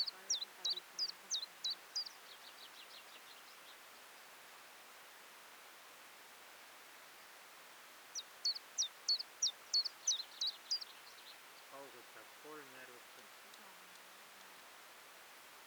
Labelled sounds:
Common Chiffchaff (Phylloscopus collybita)
- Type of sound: song